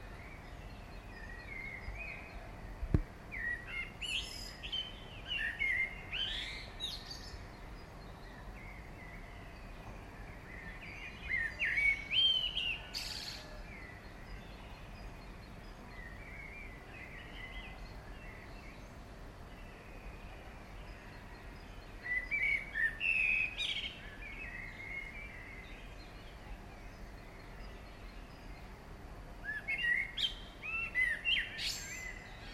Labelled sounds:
Common Blackbird (Turdus merula)
- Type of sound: song